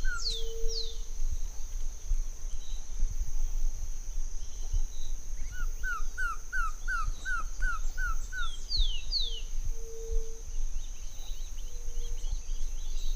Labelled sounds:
White-bearded Antshrike (Biatas nigropectus)
- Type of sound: call